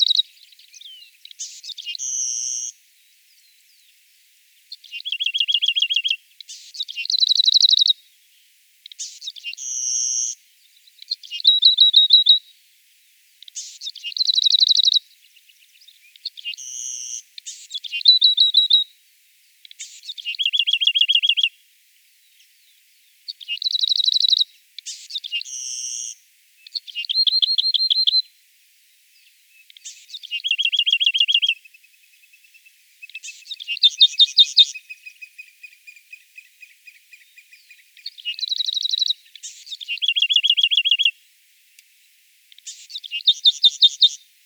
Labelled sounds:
Grass Wren (Cistothorus platensis)
- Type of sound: song